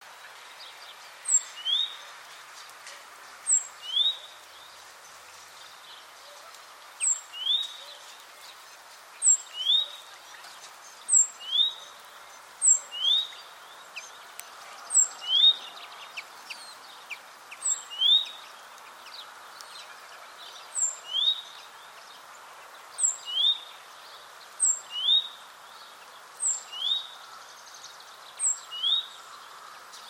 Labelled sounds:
Great Tit (Parus major)
- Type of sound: song
- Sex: male
- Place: Szczecin, zachodniopomorskie, Poland
- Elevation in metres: 60
- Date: 2019-03-12 15:30